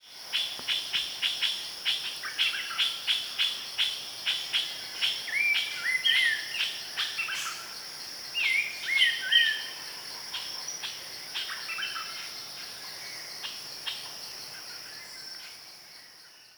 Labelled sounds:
Puff-throated Bulbul (Alophoixus pallidus)
- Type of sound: call
- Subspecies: henrici
- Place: Dong Natad National Protected Forest, Savannakhet Province, Laos
- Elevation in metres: 180
- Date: 2024-03-18 06:45
- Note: 1-2 birds calling